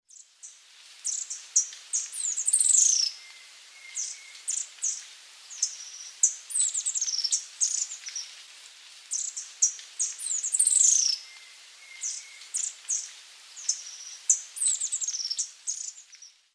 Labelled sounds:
Handsome Flycatcher (Nephelomyias pulcher)
- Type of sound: call
- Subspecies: bellus
- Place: Napo: upper Cordillera de los Huacamayos, Ecuador
- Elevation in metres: 2200